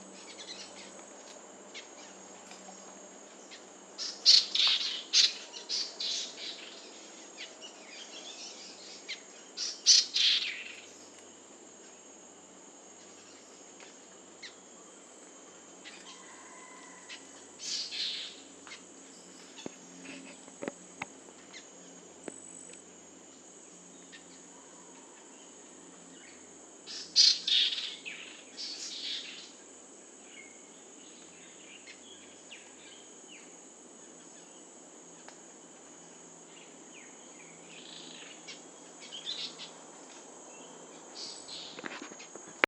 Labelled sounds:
Pin-striped Tit-Babbler (Mixornis gularis)